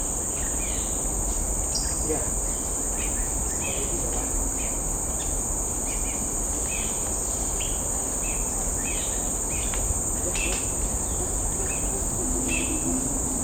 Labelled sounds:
Cinereous Bulbul (Hemixos cinereus)
- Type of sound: call
- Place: Dairy Farm Nature Park, Singapore
- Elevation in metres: 50
- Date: 2021-11-20 16:00